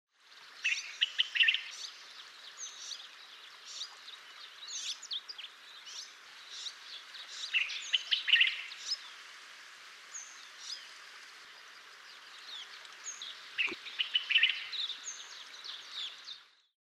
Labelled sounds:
Cape Bulbul (Pycnonotus capensis)
- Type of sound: song
- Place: Kransvleipoort, Clanwilliam, Western Cape, South Africa
- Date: 2017-09-23 08:30